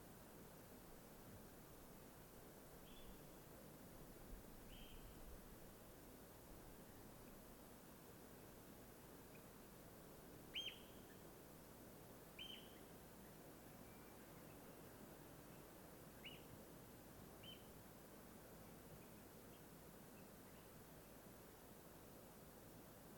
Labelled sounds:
Eurasian Oystercatcher (Haematopus ostralegus)
- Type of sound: nocturnal flight call
- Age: adult
- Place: Rùm, Highland Council, Scotland, United Kingdom
- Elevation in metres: 10
- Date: 2021-04-27 23:45